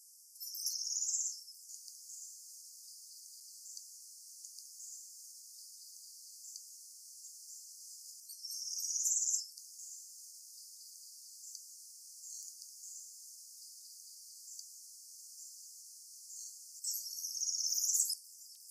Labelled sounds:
Northern Parula (Setophaga americana)
- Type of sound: song
- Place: 1, Charlotte (near Charlotte), Mecklenburg, North Carolina, United States
- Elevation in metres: 190
- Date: 2013-04-21 08:00
- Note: In the trees of a garden in a residential area (suburbs of Charlotte). Northern Parula ? Thanks in advance for your opinions. Bernard BOUSQUET